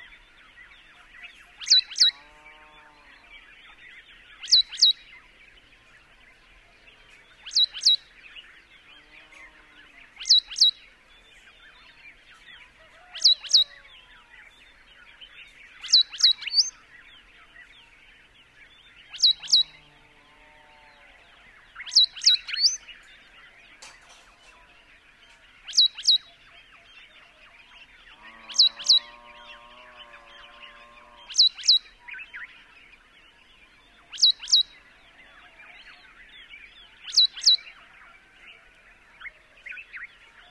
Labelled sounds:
African Pied Wagtail (Motacilla aguimp)
- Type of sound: call